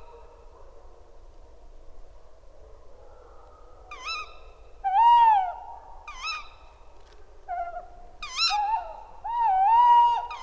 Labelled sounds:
Tawny Owl (Strix aluco)